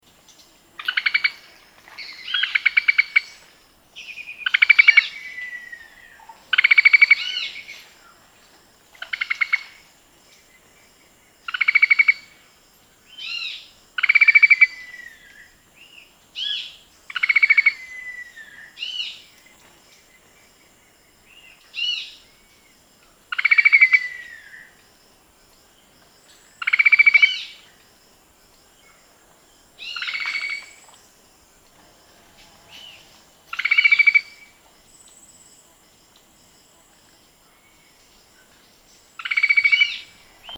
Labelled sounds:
Zimmer's Tody-Tyrant (Hemitriccus minimus)
- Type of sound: song
- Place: Cristalino Jungle Lodge, MT, Brazil
- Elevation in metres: 260
- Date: 2012-10-09 16:50
- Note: natural vocalization; songs from a bird perched mid-way up in dense varzea forest